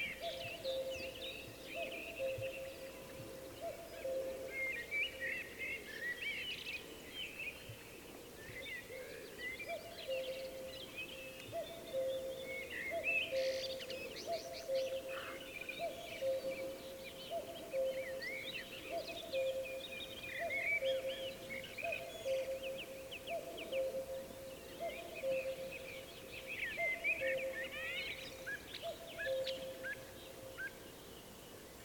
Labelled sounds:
Common Cuckoo (Cuculus canorus)
- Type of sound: song